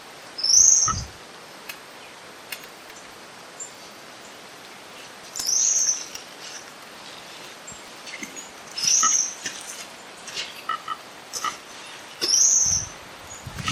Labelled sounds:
Tropical Kingbird (Tyrannus melancholicus)
- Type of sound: song
- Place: Araripe, Ceara, Brazil
- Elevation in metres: 800
- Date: 2019-01-06 9:22